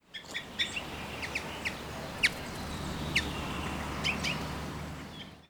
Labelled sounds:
Common Chaffinch (Fringilla coelebs)
- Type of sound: flight call
- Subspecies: moreletti
- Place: Furnas, S.Miguel, Açores, Portugal
- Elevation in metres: 280
- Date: 2015-07-03 18:00